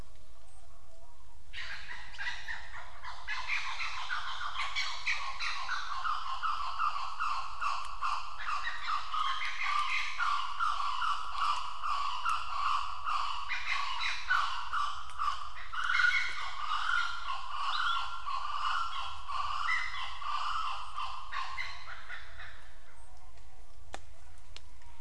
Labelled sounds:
Blue-winged Kookaburra (Dacelo leachii)
- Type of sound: song
- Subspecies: leachii
- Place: NBF08, Kakadu, West Arnhem Shire, Northern Territory, Australia
- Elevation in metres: 40
- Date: 2018-04-20 6:50
- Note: Single 20 sec bout of song, duet or more birds calling